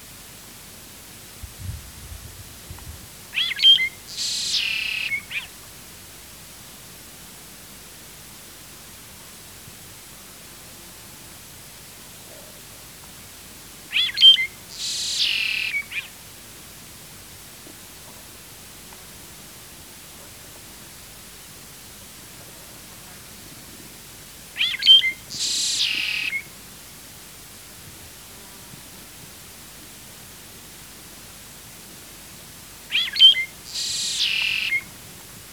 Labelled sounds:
Mourning Sierra Finch (Rhopospina fruticeti)
- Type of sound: song